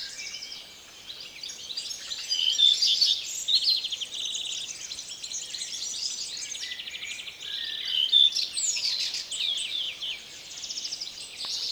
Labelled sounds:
Common Redstart (Phoenicurus phoenicurus)
- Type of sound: song